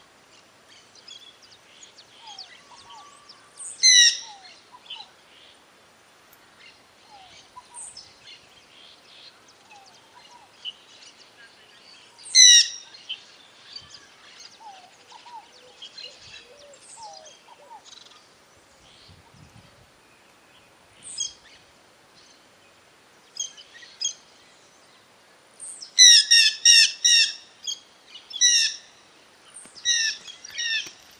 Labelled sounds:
Golden-capped Parakeet (Aratinga auricapillus)
- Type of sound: song